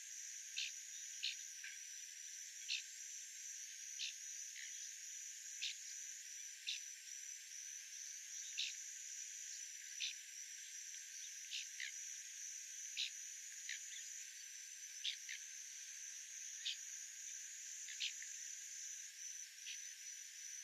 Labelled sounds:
African Reed Warbler (Acrocephalus baeticatus)
- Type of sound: call